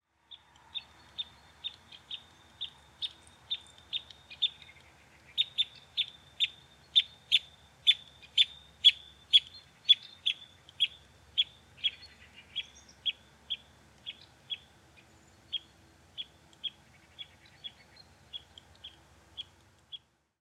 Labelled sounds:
Parrot Crossbill (Loxia pytyopsittacus)
- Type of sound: flight call
- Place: Kåddis, Umeå, Västerbottens län, Sweden
- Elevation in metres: 60
- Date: 2023-10-03 12:00
- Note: SNR 53dB (ISO/ITU). Call type N21